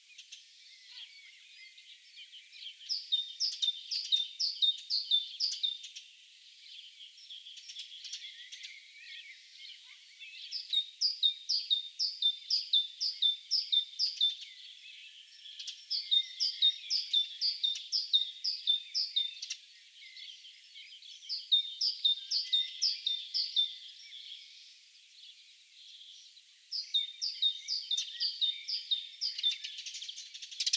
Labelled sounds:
Great Tit (Parus major)
- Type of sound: song